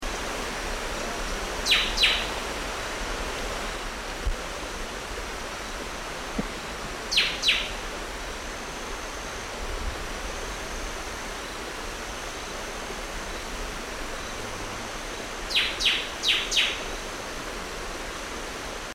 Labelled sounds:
Chestnut-backed Jewel-babbler (Ptilorrhoa castanonota)
- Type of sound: call
- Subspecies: par
- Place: Boana, Morobe Province, Papua New Guinea
- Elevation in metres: 890
- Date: 1996-08-17
- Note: Reference: NG6-7: 9:45-10:30